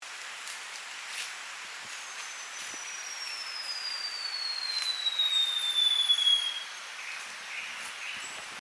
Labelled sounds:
Sharpbill (Oxyruncus cristatus)
- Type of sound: song
- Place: Red Trail, Reserva Ecologica Guapiaçu, RJ, Brazil
- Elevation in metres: 900
- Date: 2017-10-21 12:00
- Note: Canopy of mature Atlantic rain forest, about 100ft away. Same individual as XC391939